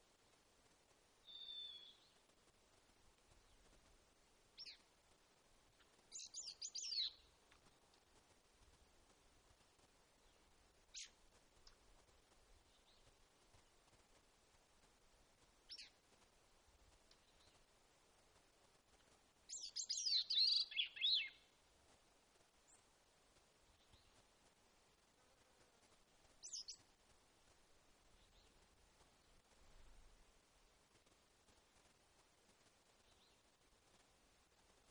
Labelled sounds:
Grey-cheeked Thrush (Catharus minimus)
- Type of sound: song